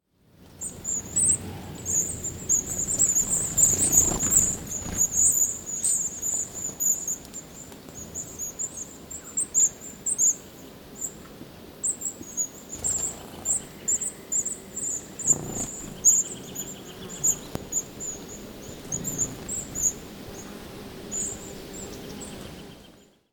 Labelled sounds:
Red-browed Finch (Neochmia temporalis)
- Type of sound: call, flight call
- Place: Warrumbungle National Park, New South Wales, Australia
- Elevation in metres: 460
- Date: 2015-03-30 17:30